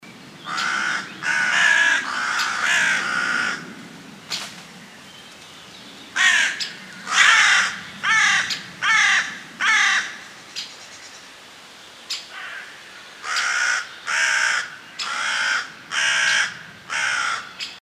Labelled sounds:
Hooded Crow (Corvus cornix)
- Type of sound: call
- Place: Schlosspark Sacrow, Germany
- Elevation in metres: 30
- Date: 2019-05-23 11:17